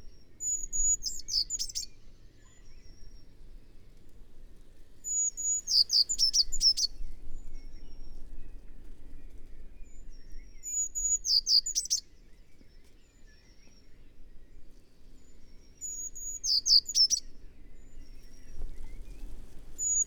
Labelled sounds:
Eurasian Blue Tit (Cyanistes caeruleus)
- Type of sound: call